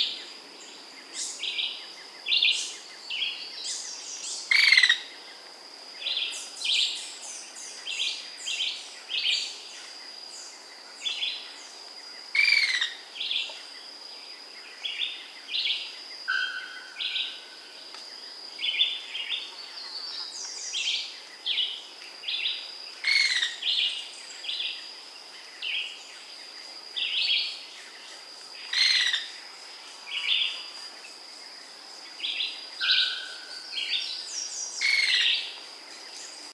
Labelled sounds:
Eye-ringed Tody-Tyrant (Hemitriccus orbitatus)
- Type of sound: song